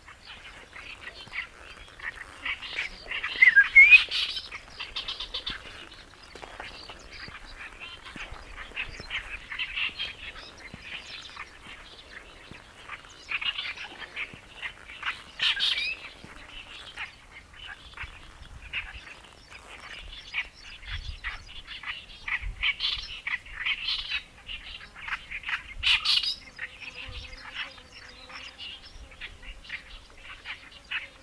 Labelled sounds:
Clamorous Reed Warbler (Acrocephalus stentoreus)
- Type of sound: song